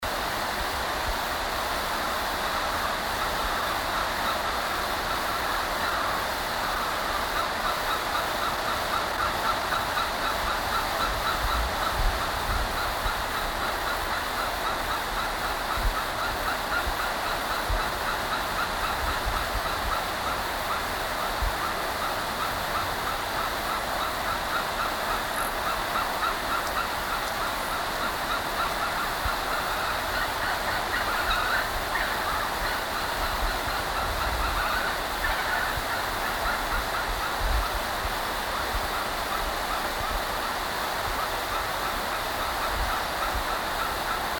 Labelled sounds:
Andean Guan (Penelope montagnii)
- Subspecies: montagnii
- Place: Reserva Iguaque (SFF), Villa de Leyva, Boyaca, Colombia
- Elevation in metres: 2850
- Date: 2002-06-25 18:00